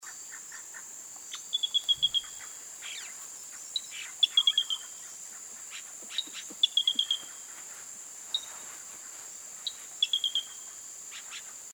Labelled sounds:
Grey-breasted Crake (Laterallus exilis)
- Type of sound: call
- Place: Finca San Jorge, Morelia/Caquetá, Colombia
- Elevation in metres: 240
- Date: 2021-01-09 03:00
- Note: Pastizales